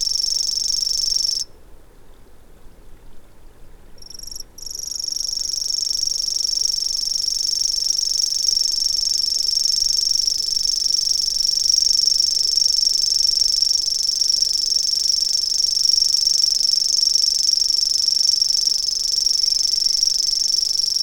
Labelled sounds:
Common Grasshopper Warbler (Locustella naevia)
- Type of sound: song